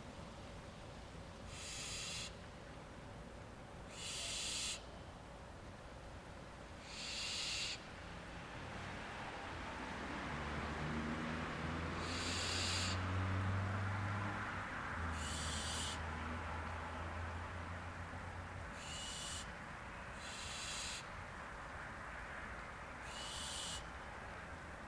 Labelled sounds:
Western Barn Owl (Tyto alba)